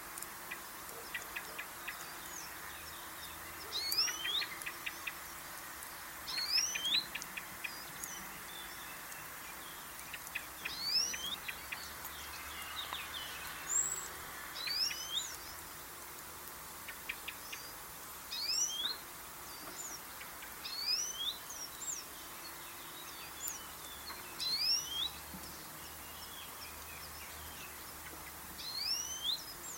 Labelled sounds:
European Greenfinch (Chloris chloris)
- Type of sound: call